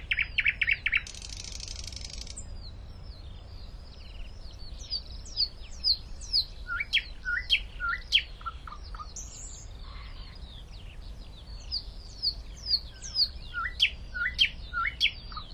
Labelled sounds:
Thrush Nightingale (Luscinia luscinia)
- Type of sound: song